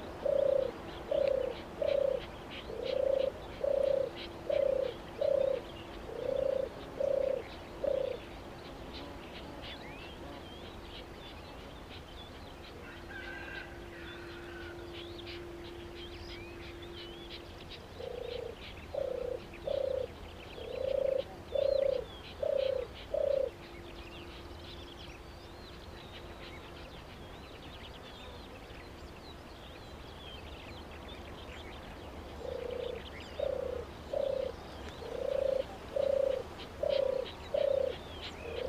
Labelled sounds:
European Turtle Dove (Streptopelia turtur)
- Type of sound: song